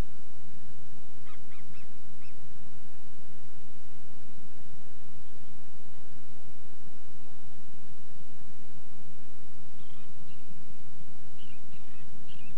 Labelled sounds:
Sandwich Tern (Thalasseus sandvicensis)